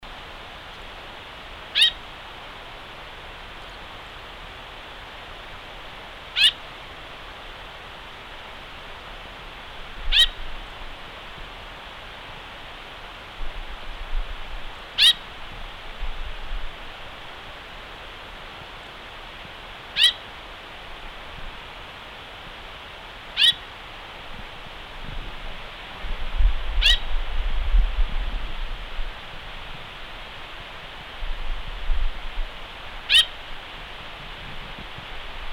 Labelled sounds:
Austral Thrush (Turdus falcklandii)
- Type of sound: alarm call
- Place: El Calafate, Lago Argentino, Santa Cruz, Argentina
- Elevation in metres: 200
- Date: 2004-12-23 08:00